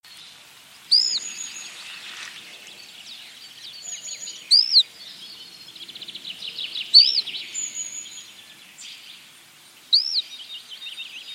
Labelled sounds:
Eurasian Skylark (Alauda arvensis)
- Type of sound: call
- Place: Eldgarnsö, Stockholms län, Sweden
- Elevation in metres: 10
- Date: 2016-05-07 12:00
- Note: Unusual call